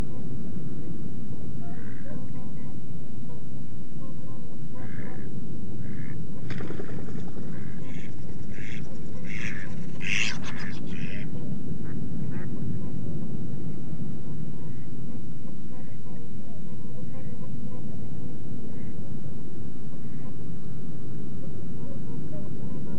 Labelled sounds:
Mallard (Anas platyrhynchos)
- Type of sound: nocturnal flight call
- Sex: male
- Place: Tacumshane, Wexford, County Wexford, Ireland
- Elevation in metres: 0
- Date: 2022-04-03 03:00